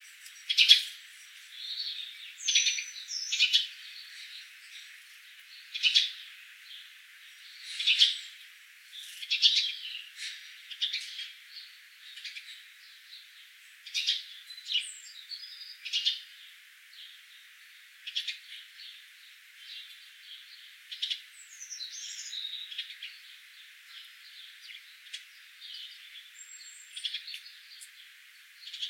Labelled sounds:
House Sparrow (Passer domesticus)
- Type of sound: 'predator scolding'
- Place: Augsburg, Vogelmauer 13, Germany
- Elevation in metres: 480
- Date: 2015-03-24
- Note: at my home - in back-yard